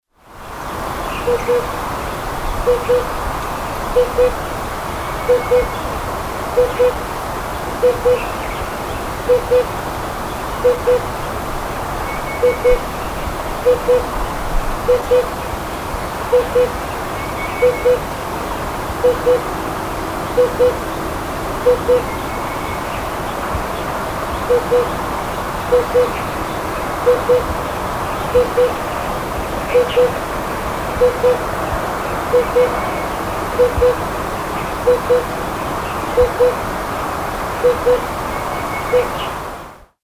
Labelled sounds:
Oriental Cuckoo (Cuculus optatus)
- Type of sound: song
- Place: Yangchoukeng, Luzhu Township, Taoyuan County, Taiwan
- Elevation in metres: 200
- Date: 2009-04-04 06:00